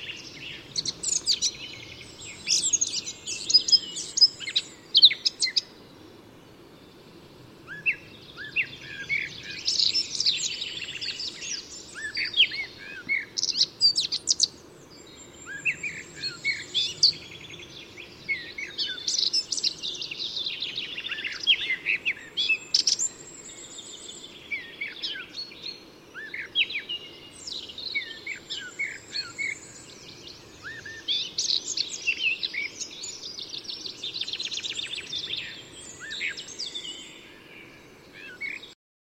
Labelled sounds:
Garden Warbler (Sylvia borin)
- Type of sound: song